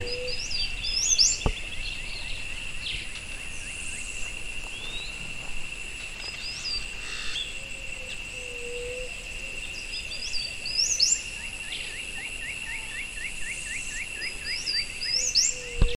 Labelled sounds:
Canebrake Wren (Cantorchilus zeledoni)
- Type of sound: song
- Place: Maquenque lodge, Boca Tapada, Provincia de Heredia, Costa Rica
- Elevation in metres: 30
- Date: 2017-04-09 07:30